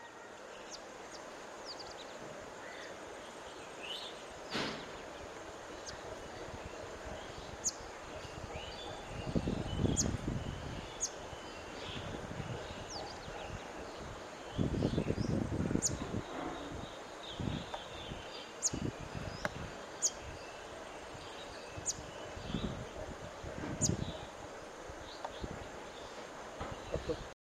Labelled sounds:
Indian Robin (Copsychus fulicatus)
- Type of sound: call
- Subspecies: cambaiensis
- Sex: male
- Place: Durgapur, Bardhaman, West Bengal, India
- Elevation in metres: 80
- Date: 2013-12-29 14:49